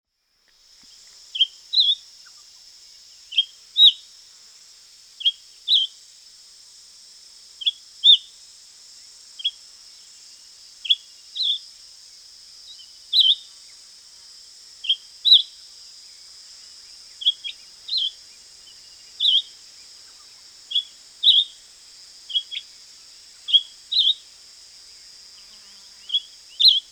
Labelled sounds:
Familiar Chat (Oenanthe familiaris)
- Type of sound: song
- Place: Mutinondo Wilderness area, Northern Province, Zambia
- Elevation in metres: 1500
- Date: 2020-10-26